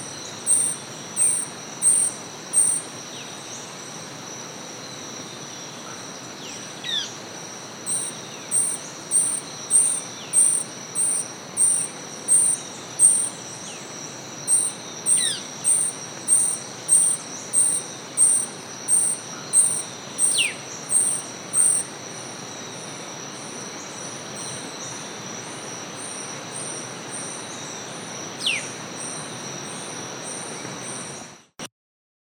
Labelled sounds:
Blue-chinned Sapphire (Chlorestes notata)
- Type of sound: song